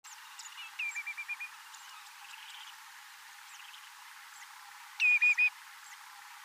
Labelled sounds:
Common Redshank (Tringa totanus)
- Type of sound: flight call
- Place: salinas de bonanza, sanlúcar de barrameda, cádiz, andalucía, Spain
- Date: 2016-06-18